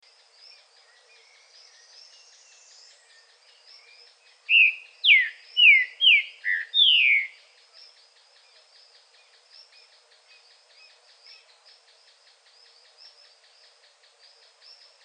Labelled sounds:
Green-winged Saltator (Saltator similis)
- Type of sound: song
- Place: Pró Mata PUCRS, São Francisco de Paula, Brazil
- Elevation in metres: 960
- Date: 2014-11-18 17:49